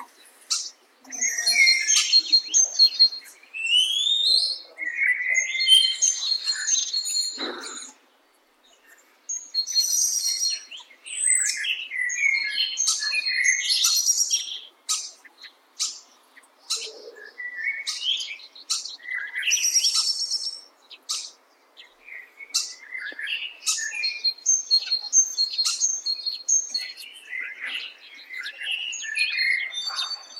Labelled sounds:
Common Starling (Sturnus vulgaris)